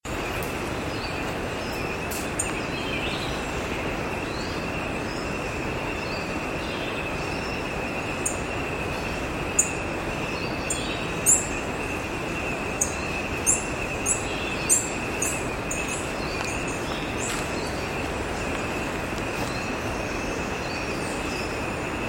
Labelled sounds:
Common Bush Tanager (Chlorospingus flavopectus)
- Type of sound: song
- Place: La Mucuy, Merida, Venezuela
- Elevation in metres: 2200
- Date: 2001-10-13 00:00